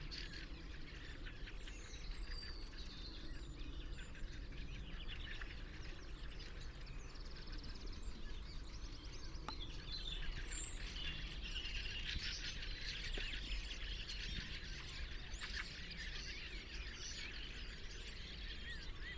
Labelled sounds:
Fieldfare (Turdus pilaris)
- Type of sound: call
- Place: Ryedale District (near West Heslerton), North Yorkshire, England, United Kingdom
- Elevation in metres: 170
- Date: 2016-04-04 07:22